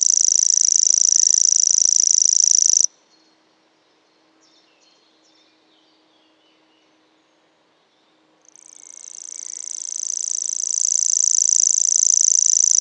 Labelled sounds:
Common Grasshopper Warbler (Locustella naevia)
- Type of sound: song